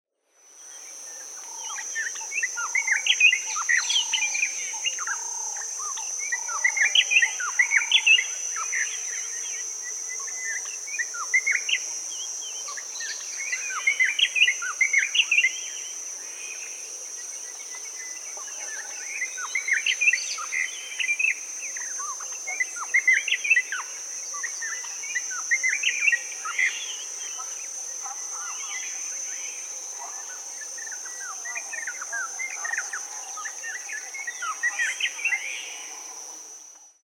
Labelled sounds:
White-browed Robin-Chat (Cossypha heuglini)
- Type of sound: song
- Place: Lake Mburo National Park, Kiruhura, Western Region, Uganda
- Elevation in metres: 1300
- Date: 2015-02-22 16:20
- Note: Same individual as in XC218085. Habitat: accacia savanna